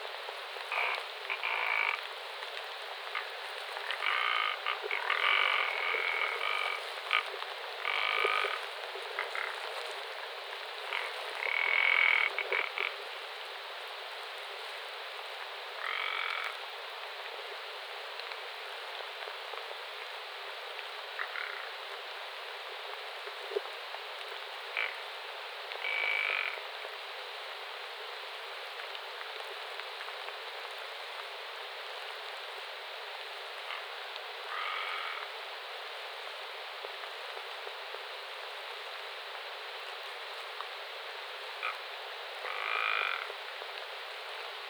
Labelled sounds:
Rock Ptarmigan (Lagopus muta)
- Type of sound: call, song
- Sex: male
- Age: adult
- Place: Werfen (near Mühlbach am Hochkönig), St. Johann im Pongau District, Salzburg, Austria
- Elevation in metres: 2600
- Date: 2021-07-26 10:00
- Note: song/calls